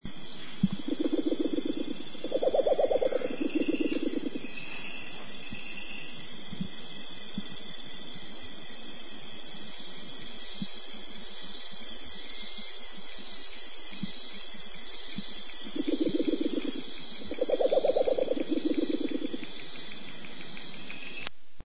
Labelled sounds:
Tawny-browed Owl (Pulsatrix koeniswaldiana)
- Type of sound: song
- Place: Itatiaia NP, RJ, Brazil